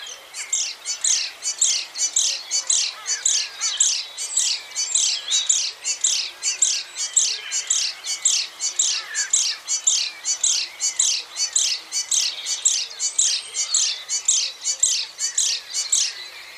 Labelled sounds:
Great Tit (Parus major)
- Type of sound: song
- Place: Pléhédel, Côtes-d'Armor, Bretagne, France
- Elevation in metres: 90
- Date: 2021-03-22 15:30